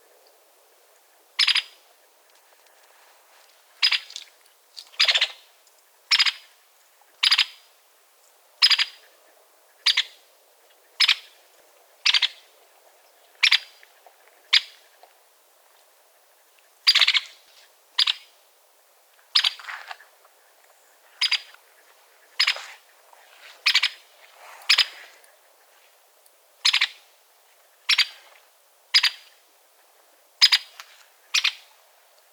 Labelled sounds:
White-headed Woodpecker (Leuconotopicus albolarvatus)
- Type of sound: call
- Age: adult
- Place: Union Valley Road, Chelan County, Washington, United States
- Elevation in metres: 950
- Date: 2020-03-22 10:35
- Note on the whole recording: Bird eating pinecones in an evergreen in open grass habitat. The main forest was nearby. Same bird as XC540024